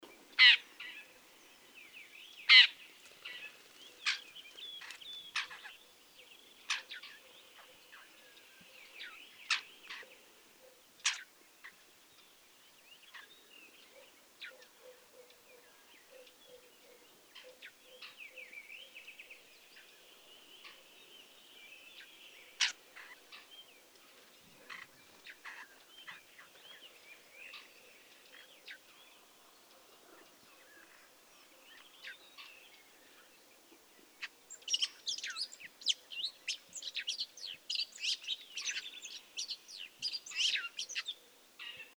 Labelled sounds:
Isabelline Shrike (Lanius isabellinus)
- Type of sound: call, song
- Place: Erdenesant, Mongolia
- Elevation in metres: 1430
- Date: 2013-05-23 04:57